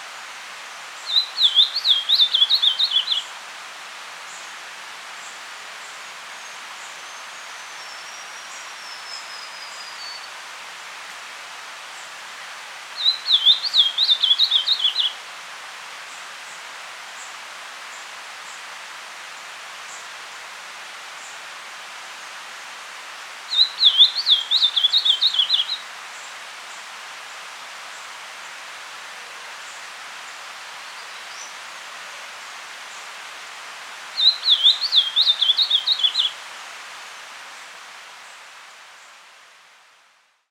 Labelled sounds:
Ultramarine Grosbeak (Cyanoloxia brissonii)
- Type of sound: song